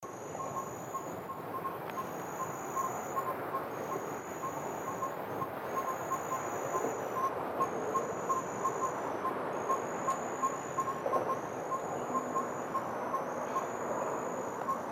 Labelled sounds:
Yellow-rumped Tinkerbird (Pogoniulus bilineatus)
- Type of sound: call
- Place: Bizana, Transkei District, Eastern Cape, South Africa
- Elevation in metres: 30
- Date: 2018-03-24 10:00
- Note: A duet heard coming from coastal forest and bush in the morning